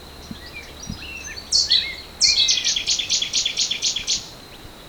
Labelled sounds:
Cetti's Warbler (Cettia cetti)
- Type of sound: song
- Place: Santiago (near Tavira), Tavira, Faro, Portugal
- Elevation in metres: 10
- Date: 2019-03-18 18:28